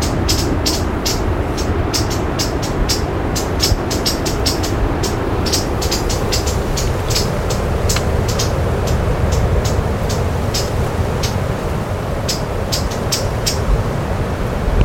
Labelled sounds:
Pale Thrush (Turdus pallidus)
- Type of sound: call